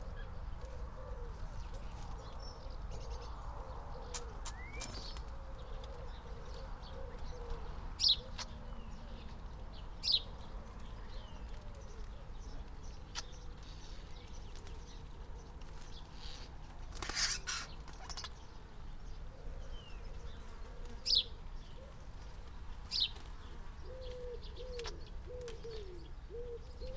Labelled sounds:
Common Starling (Sturnus vulgaris)